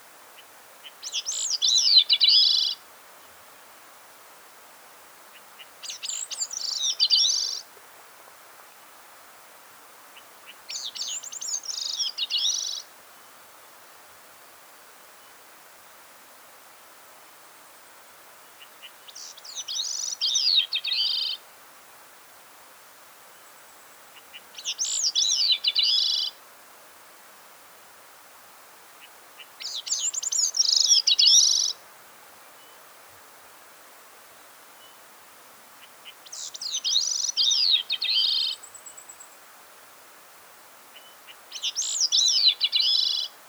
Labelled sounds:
Bicknell's Thrush (Catharus bicknelli)
- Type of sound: song